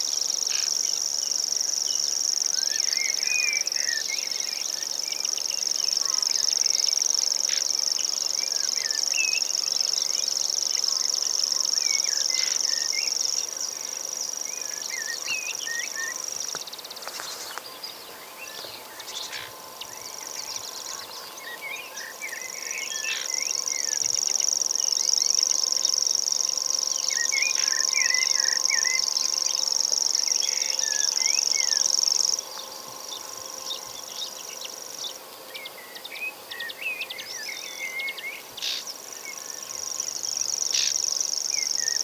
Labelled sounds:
Common Grasshopper Warbler (Locustella naevia)
- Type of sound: song